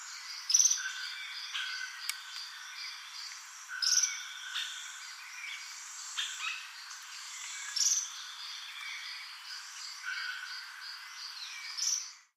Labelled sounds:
Ochre-breasted Foliage-gleaner (Anabacerthia lichtensteini)
- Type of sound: call
- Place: Reserva Ecológica de Guapi Açu (REGUA), RJ, Brazil
- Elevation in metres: 600
- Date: 2015-10-24 12:00